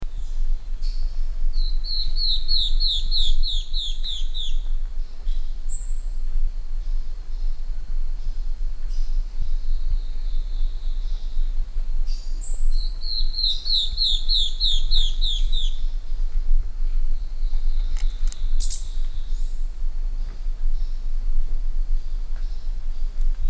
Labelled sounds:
Star-throated Antwren (Rhopias gularis)
- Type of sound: song
- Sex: male
- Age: adult
- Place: Reserva Biológica do Tinguá, Nova Iguaçu, RJ, Brazil
- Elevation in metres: 175
- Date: 2020-08-01 09:00